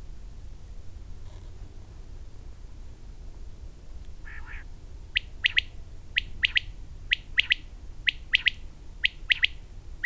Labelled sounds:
Common Quail (Coturnix coturnix)
- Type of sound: song